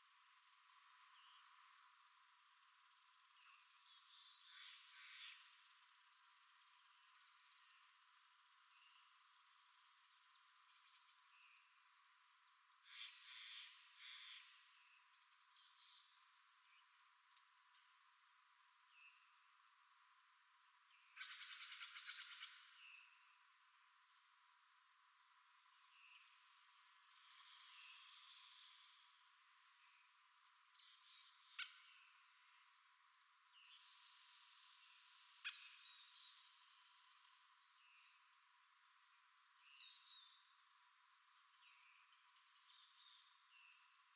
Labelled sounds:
Cooper's Hawk (Accipiter cooperii)